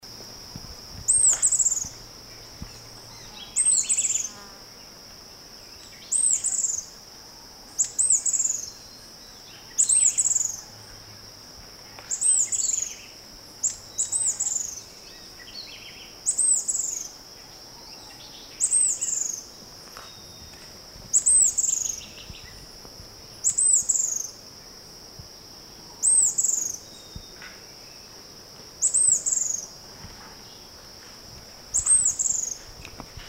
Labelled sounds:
Ashy-headed Tyrannulet (Phyllomyias cinereiceps)
- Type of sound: song
- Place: Milpe, Pichincha, Ecuador
- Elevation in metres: 1150
- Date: 2008-11-14 08:25
- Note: After playback the bird waited for a minute or two and then began to sing like this for a full 4-5 minutes. The intervals between song phrases are much shorter than in natural song